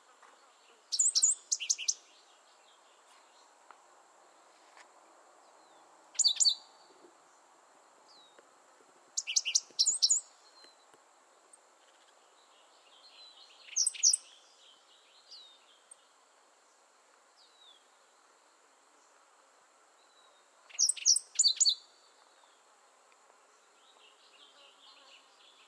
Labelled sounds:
Five-striped Sparrow (Amphispizopsis quinquestriata)
- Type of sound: song